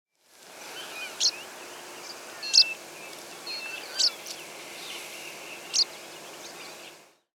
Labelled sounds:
Australian Pipit (Anthus australis)
- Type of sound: call
- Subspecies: australis
- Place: Castlereagh, Penrith City Council, New South Wales, Australia
- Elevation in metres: 20
- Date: 2020-04-22 09:00